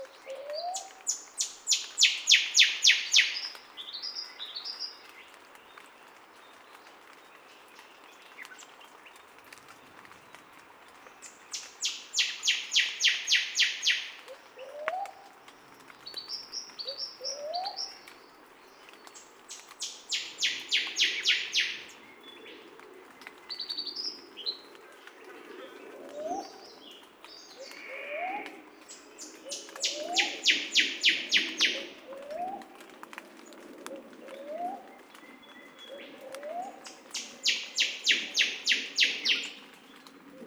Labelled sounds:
Rufous Scrubbird (Atrichornis rufescens)
- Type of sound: song
- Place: Upper Horseshoe Creek, Kyogle Council, New South Wales, Australia
- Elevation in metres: 1100
- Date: 2022-12-11 07:30
- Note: bird near ground, dense vine thicket under antarctic beech cool temperate rainforest, slower tempo multi note call